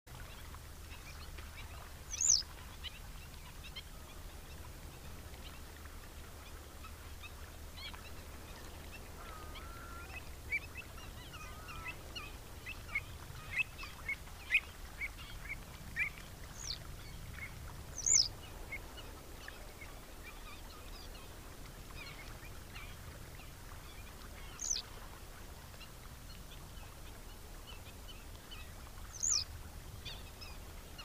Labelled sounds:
Western Yellow Wagtail (Motacilla flava)
- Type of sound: song
- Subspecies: iberiae
- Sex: male
- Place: salinas de bonanza, sanlúcar de barrameda, cádiz, andalucía, Spain
- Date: 2016-06-18